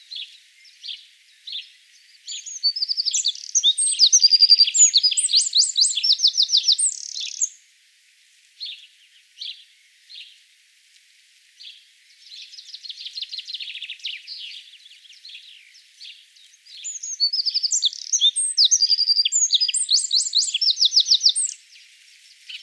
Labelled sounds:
Eurasian Wren (Troglodytes troglodytes)
- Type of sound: song